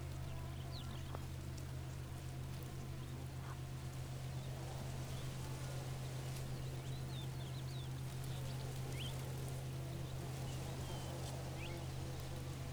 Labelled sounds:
Aegean Match Grasshopper (Ochrilidia pruinosa)
- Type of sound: calling song